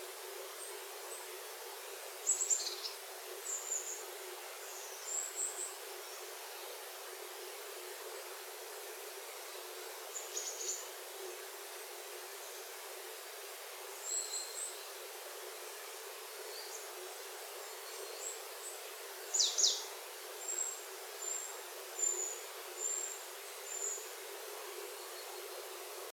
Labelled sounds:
Long-tailed Tit (Aegithalos caudatus)